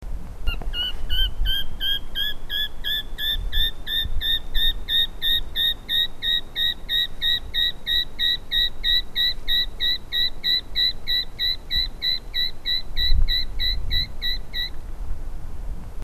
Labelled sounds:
Ancash Tapaculo (Scytalopus affinis)
- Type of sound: song
- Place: Near Tinkicocha Lake, Lauricocha Province, Huánuco Region, Peru
- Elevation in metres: 4365
- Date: 2010-08-12 08:30